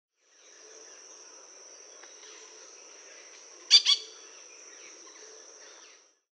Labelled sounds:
Layard's Parakeet (Psittacula calthrapae)
- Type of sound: call
- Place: Kitulgala village area, Sri Lanka
- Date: 2016-03-21 6:00